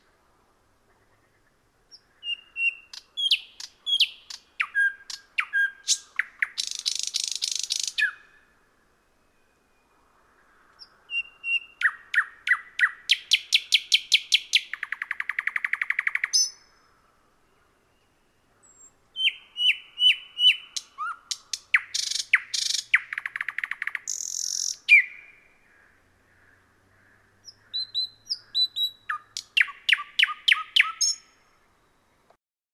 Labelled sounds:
Thrush Nightingale (Luscinia luscinia)
- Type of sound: song